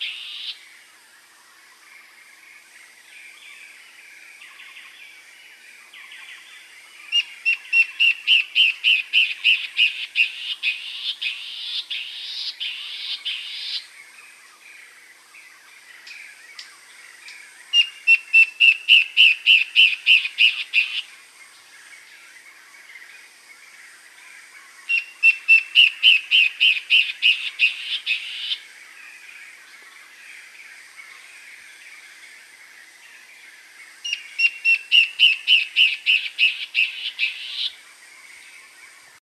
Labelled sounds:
Yellow-breasted Warbling Antbird (Hypocnemis subflava)